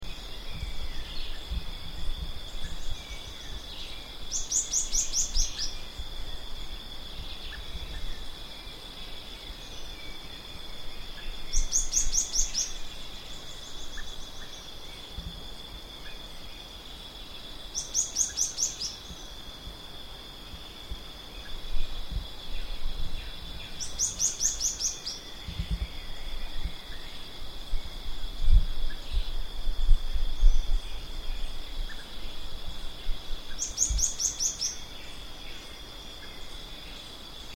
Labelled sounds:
Streaked Xenops (Xenops rutilans)
- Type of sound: song
- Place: Rio Carreiro, Dois Lajeados, Rio Grande do Sul, Brazil
- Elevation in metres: 150
- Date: 2008-12-06